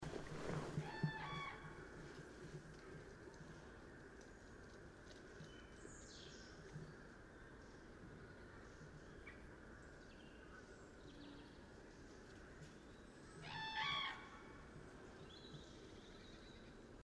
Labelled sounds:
Common Crane (Grus grus)
- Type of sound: call
- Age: adult
- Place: Great Britain (near Hickling), Norfolk, England, United Kingdom
- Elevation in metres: 0
- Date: 2019-12-27 12:00